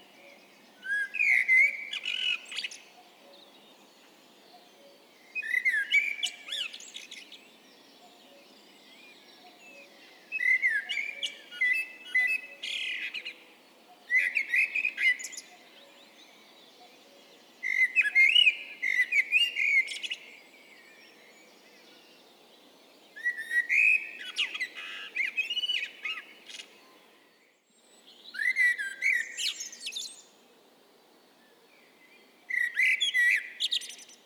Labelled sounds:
Common Blackbird (Turdus merula)
- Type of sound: song